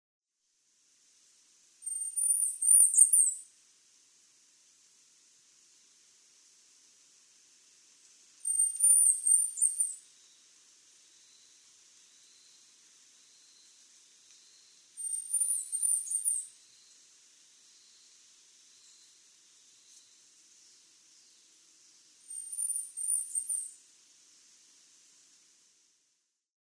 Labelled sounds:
Chestnut-capped Brushfinch (Arremon brunneinucha)